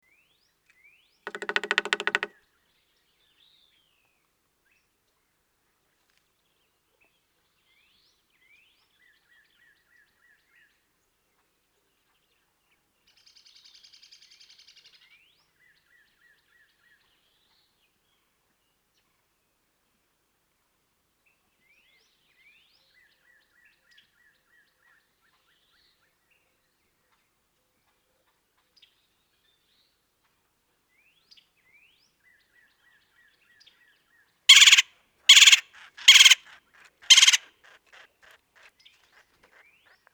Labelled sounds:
Golden-fronted Woodpecker (Melanerpes aurifrons)
- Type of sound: call, drumming
- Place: Rio Grande Village, Big Bend National Park, Brewster Co., Texas, United States
- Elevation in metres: 550
- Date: 2013-04-15 07:40
- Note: natural vocalizations; one drum and 'rolling' calls from a male bird on a large partially dead cottonwood in a fairly open riparian area